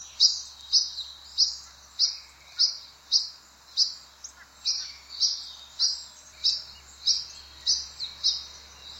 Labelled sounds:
Atlas Pied Flycatcher (Ficedula speculigera)
- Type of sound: alarm call
- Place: Forest de Cedres, Morocco
- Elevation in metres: 1900
- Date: 2012-04-27 06:00
- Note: Bird has ringed two days ago